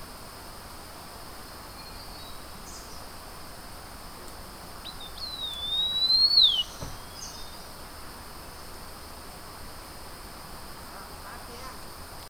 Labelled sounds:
Sunda Bush Warbler (Horornis vulcanius)
- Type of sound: song